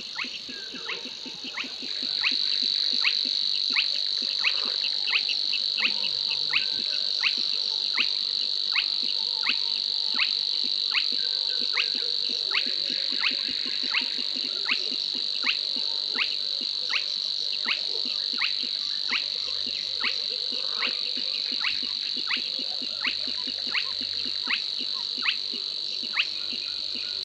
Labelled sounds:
Spotted Crake (Porzana porzana)
- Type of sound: song